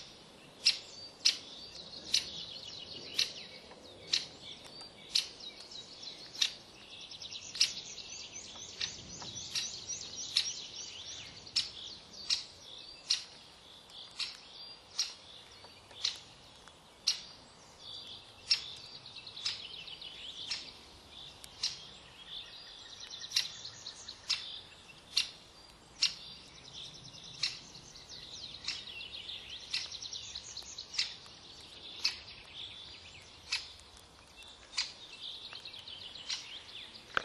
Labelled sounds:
Great Spotted Woodpecker (Dendrocopos major)
- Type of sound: call